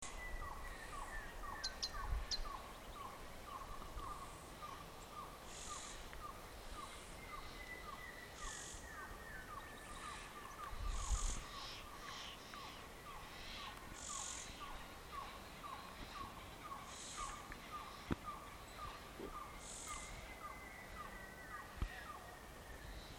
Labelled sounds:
Ocellated Quail (Cyrtonyx ocellatus)
- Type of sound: song
- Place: Highlands of Opotoro, Road to Guajiquiro at turnoff to Santa Cruz, Departamento de La Paz, Honduras
- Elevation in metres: 1900
- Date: 2018-02-10 06:30
- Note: A series of 6-8 desdending whistles. This bird was not seen, but when I tracked down this song twice this morning, both times found a female Ocellated Quail perched exactly from the source location of the sound